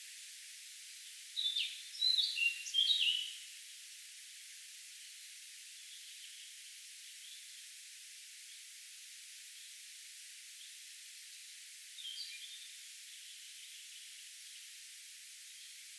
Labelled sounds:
Eurasian Blackcap (Sylvia atricapilla)
- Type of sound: song